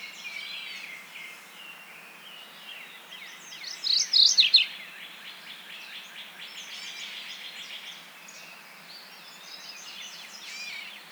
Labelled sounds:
Mourning Warbler (Geothlypis philadelphia)